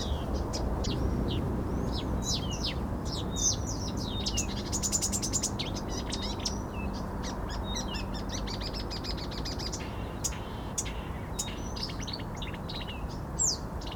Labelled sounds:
Marsh Warbler (Acrocephalus palustris)
- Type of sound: song